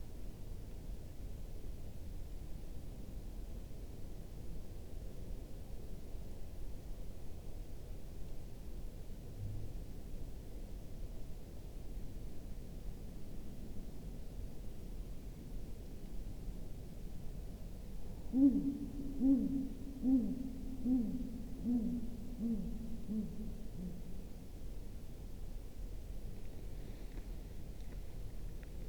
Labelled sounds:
Great Grey Owl (Strix nebulosa)
- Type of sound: song